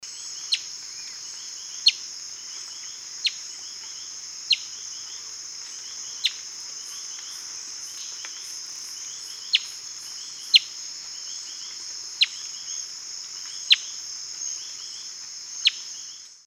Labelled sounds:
Guianan Tyrannulet (Zimmerius acer)
- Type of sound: call
- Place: Parque Nacional da Amazônia, Brazil
- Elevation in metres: 90
- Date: 2000-09-05 16:12
- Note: In dense vegetation at edge of terra firme forest. This bird was seen but I have no notes on its plumage and in any case I am not competent to distinguish between Z. gracilipes and acer visually. The tentative ID as Z. acer is based on location (Olivério Pinto has Zimmerius gracilipes acer on the left and right banks of the rio Tapajoz) and voice (in the SACC proposal to split Z. acer it appears - not explicitly, however - that the call of gracilipes in southern Amazonia is two-note; the single note call in this recording is very like the calls on XC of recordings from the eastern part of the range of the Zimmerius gracilipes / acer complex)